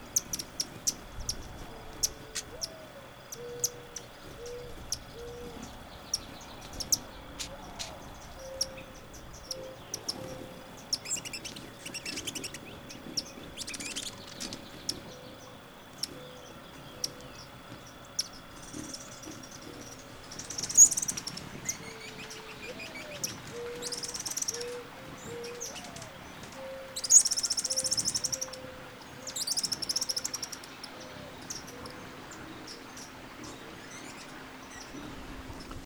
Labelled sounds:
Rivoli's Hummingbird (Eugenes fulgens)
- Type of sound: call